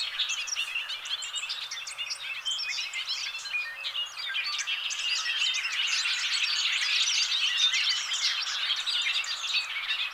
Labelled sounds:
Bobolink (Dolichonyx oryzivorus)
- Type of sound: song